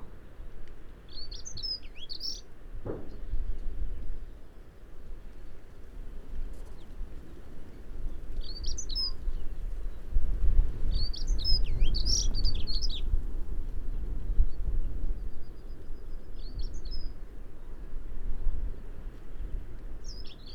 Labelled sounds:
Dunnock (Prunella modularis)
- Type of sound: song